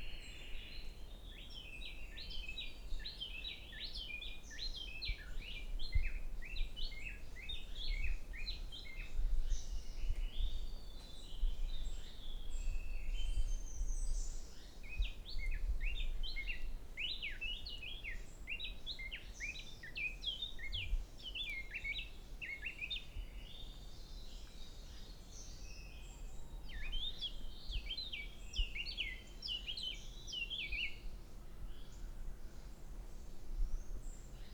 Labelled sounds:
Grey-breasted Wood Wren (Henicorhina leucophrys)